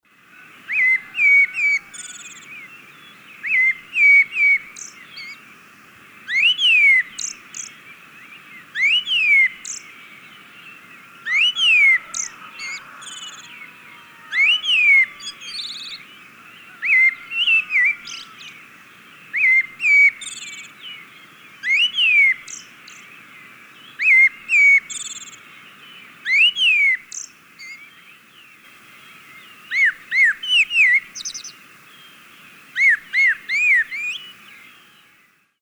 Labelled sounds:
Great Thrush (Turdus fuscater)
- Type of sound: song
- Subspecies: quindio
- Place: Sucumbíos: 3 km E of Santa Bárbara, Ecuador
- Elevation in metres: 2650